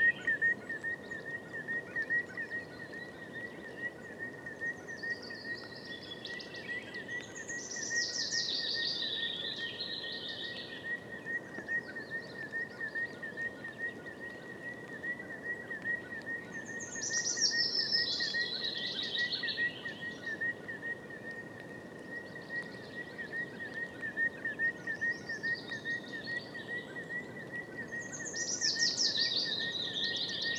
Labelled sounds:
Common Greenshank (Tringa nebularia)
- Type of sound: song